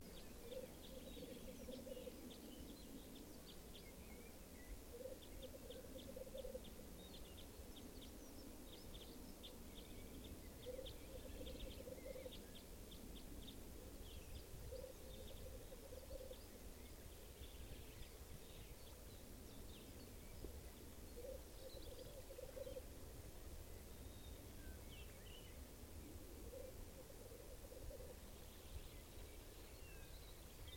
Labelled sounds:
Black Grouse (Lyrurus tetrix)
- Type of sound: song
- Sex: male
- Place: Nature Parc High Venn - Eifel (near Waimes), Liège, Région wallonne, Belgium
- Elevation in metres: 650
- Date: 2015-04-05 08:00
- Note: Not a really good record, the bird was more >300meters far , but I want to share this record due to the fact that only 2 or 3 males are still present in Belgium . the total estimated population is around 12 Ind ( Male & femalle included). Telinga PRO 5 PIP